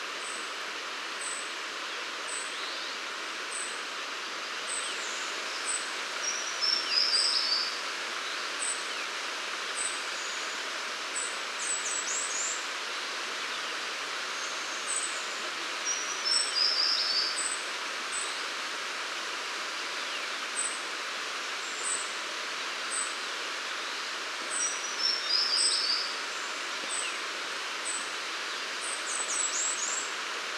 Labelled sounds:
Snowy-browed Flycatcher (Ficedula hyperythra)
- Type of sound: call
- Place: Lalashan, Taiwan
- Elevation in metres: 1600
- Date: 2021-04-07 10:30